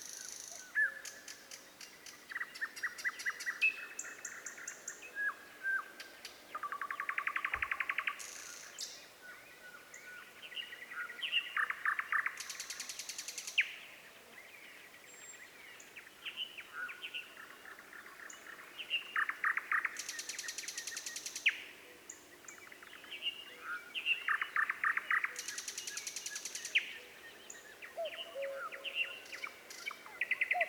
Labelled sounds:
Thrush Nightingale (Luscinia luscinia)
- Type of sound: song